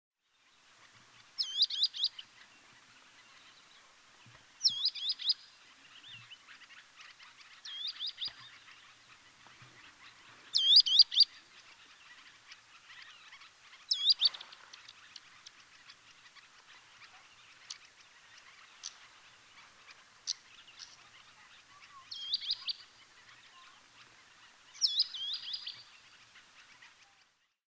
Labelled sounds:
White-backed Mousebird (Colius colius)
- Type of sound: song
- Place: Namibgrens guest farm, Namibia
- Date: 2016-11-05 18:00